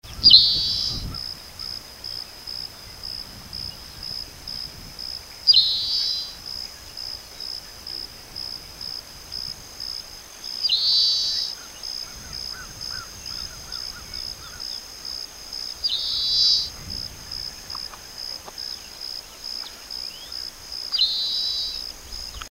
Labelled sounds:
Seaside Sparrow (Ammospiza maritima)
- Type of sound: song
- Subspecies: mirabilis
- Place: Mahogany Hammock, Everglades National Park, Miami-Dade Co., Florida, United States
- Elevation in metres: 0
- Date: 2013-04-09 08:00
- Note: Bird close to the road in tall grasses, first heard farther back, short burst of playback revealed where the bird was. It crawled up a grass stalk and began to sing